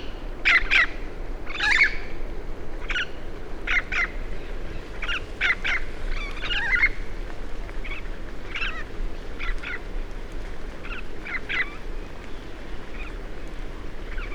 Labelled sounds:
Scaly-naped Amazon (Amazona mercenarius)
- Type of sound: call